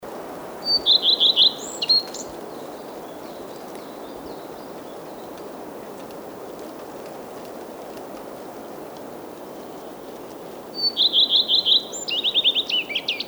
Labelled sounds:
Common Redstart (Phoenicurus phoenicurus)
- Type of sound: song
- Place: Dzhukey, Kazakhstan
- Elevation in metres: 398
- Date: 2011-05-07 12:55